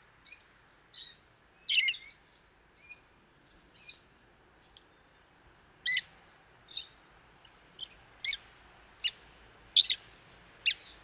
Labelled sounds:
Rosy-faced Lovebird (Agapornis roseicollis)
- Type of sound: call